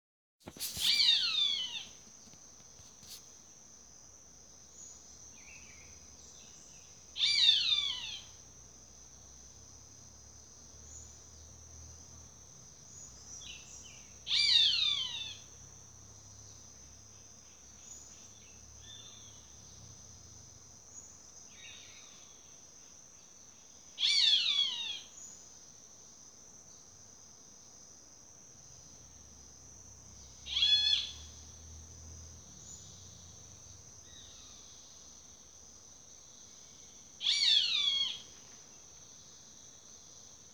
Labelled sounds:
Roadside Hawk (Rupornis magnirostris)
- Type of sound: call
- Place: Parque Eco-Arqueológico Los Naranjos, Santa Cruz de Yojoa, Cortés, Honduras
- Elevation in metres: 650
- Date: 2015-08-09 08:30